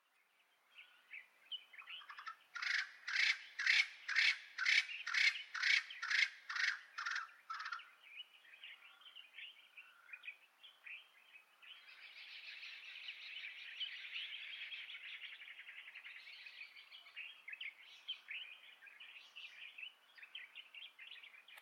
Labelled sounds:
Double-spurred Spurfowl (Pternistis bicalcaratus)
- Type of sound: song
- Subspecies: bicalcaratus
- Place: Guereo, Thiès, Senegal
- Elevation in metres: 5
- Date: 2016-03-19 06:45
- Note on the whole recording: Calling at start of recording and then again at 0:52, at dawn